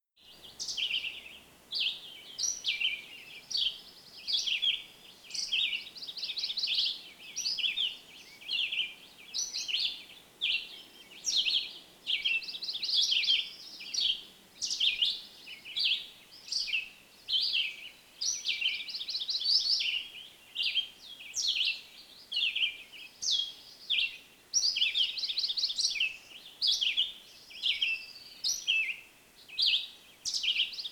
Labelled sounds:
Red-eyed Vireo (Vireo olivaceus)
- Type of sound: song
- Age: adult
- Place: Helmken Falls Lodge, British Columbia, Canada
- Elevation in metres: 650
- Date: 1992-07-02 11:00
- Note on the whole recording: Stereo. Two Sennheiser mics with analog cassette tape